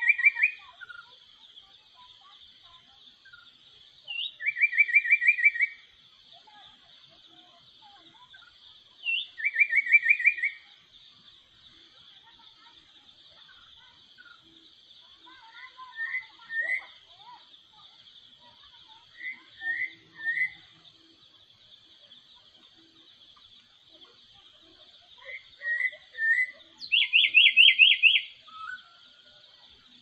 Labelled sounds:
Rüppell's Robin-Chat (Cossypha semirufa)